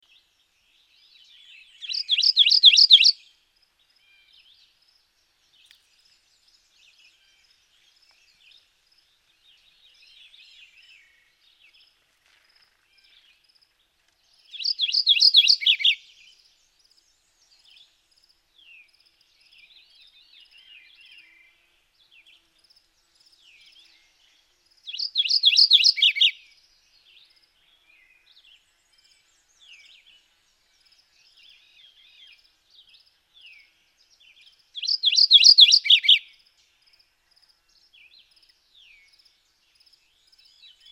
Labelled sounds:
Mourning Warbler (Geothlypis philadelphia)
- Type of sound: song
- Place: Sax-Zim Bog, St. Louis Co., Minnesota, United States
- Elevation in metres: 400
- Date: 2012-06-05 08:00
- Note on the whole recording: natural vocalization; songs from a male bird perched near the top of a birch tree in an alder swale